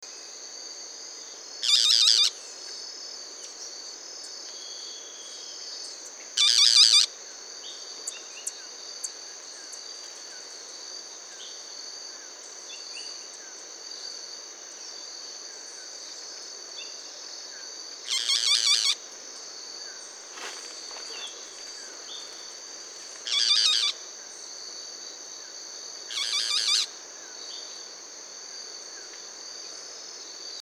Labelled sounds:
Boat-billed Flycatcher (Megarynchus pitangua)
- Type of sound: song
- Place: Barinitas, Bolivar, Barinas, Venezuela
- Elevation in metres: 1400
- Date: 2009-02-17 18:30